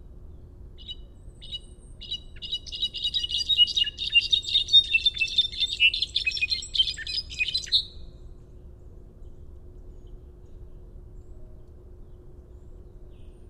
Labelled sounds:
Brown-backed Solitaire (Myadestes occidentalis)
- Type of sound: song